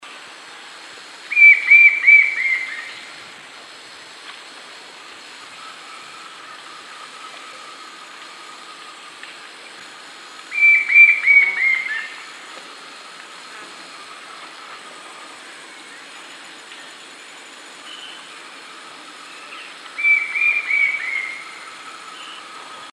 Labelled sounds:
Cream-colored Woodpecker (Celeus flavus)
- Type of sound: song
- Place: Rio São Tomé, Parque Nacional do Juruena, Apiacás, Mato Grosso, Brazil
- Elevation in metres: 117
- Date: 2008-03-04 17:30
- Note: DCB 613-10